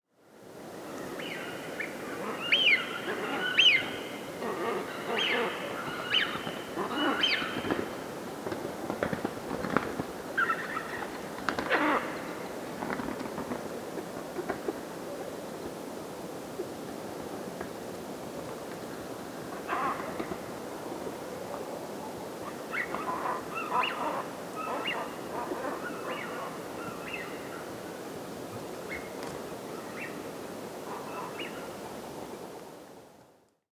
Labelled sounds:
Eurasian Wigeon (Mareca penelope)
- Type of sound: call
- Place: Älvdalen Municipality, Dalarna County, Sweden
- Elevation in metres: 700
- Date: 2022-05-30 03:00